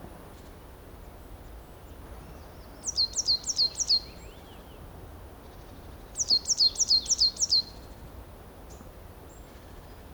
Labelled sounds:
Coal Tit (Periparus ater)
- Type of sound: song
- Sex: male
- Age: adult
- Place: Elspeeter Struiken, Netherlands
- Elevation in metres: 60
- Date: 2020-04-17 09:20